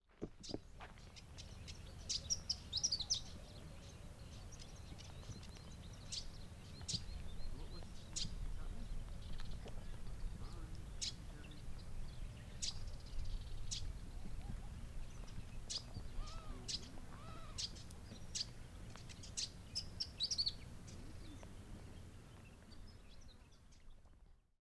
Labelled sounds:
Plain Leaf Warbler (Phylloscopus neglectus)
- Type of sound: call, song
- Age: adult
- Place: Bhalghelam Island, United Arab Emirates
- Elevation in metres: 0
- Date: 2021-11-13 14:00
- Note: Song and call from bird in open plantation on shore of Arabian Gulf; one of several in the area